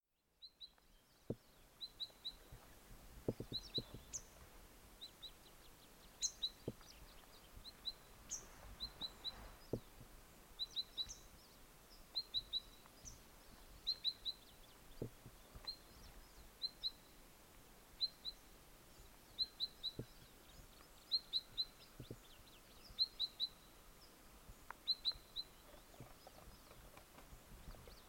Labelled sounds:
Long-tailed Rosefinch (Carpodacus sibiricus)
- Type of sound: call
- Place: Bat-Ulzii, Övörkhangai, Mongolia
- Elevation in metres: 2500
- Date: 2019-07-19 06:30
- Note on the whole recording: Piping calls of male in response to playback. Also Grey Wagtail